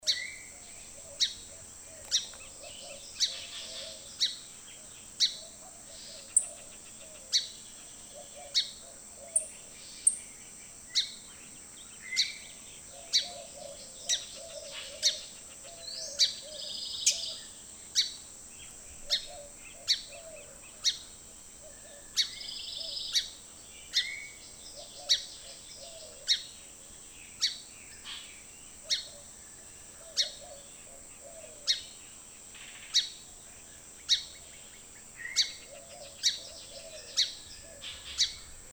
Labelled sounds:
Song Sparrow (Melospiza melodia)
- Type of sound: call, excited, regular and high seep
- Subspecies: fallax
- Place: San Bernardino National Wildlife Refuge, Cochise County, Arizona, United States
- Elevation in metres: 1100
- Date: 2012-07-31 08:25